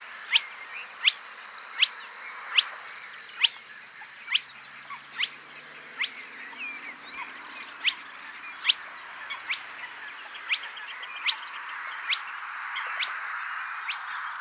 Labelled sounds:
Spotted Crake (Porzana porzana)
- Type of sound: song
- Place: Neeracherried ZH, Switzerland
- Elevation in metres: 400
- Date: 2013-04-28 08:30